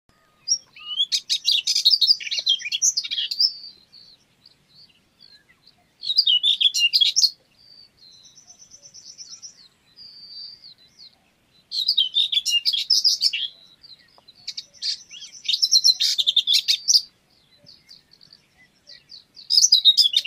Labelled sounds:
Common Whitethroat (Curruca communis)
- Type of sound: song
- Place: Oder-Spree (near Tauche), Brandenburg, Germany
- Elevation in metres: 70
- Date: 2019-05-18 04:36